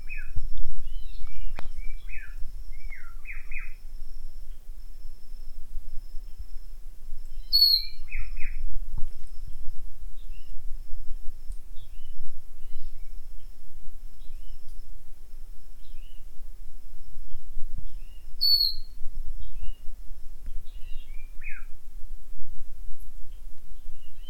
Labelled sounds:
Rufous Casiornis (Casiornis rufus)
- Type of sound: song